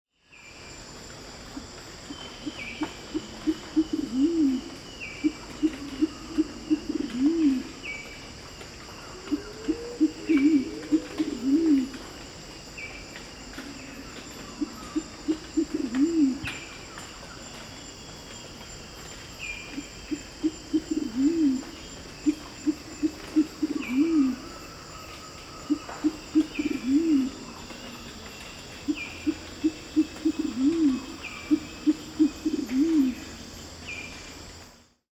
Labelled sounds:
Zoe's Imperial Pigeon (Ducula zoeae)
- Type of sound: song
- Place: near Malagufuk, Klasow Valley, Sorong, Papua Barat, Indonesia
- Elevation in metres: 100
- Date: 2019-08-19 08:30
- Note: Variation of typical song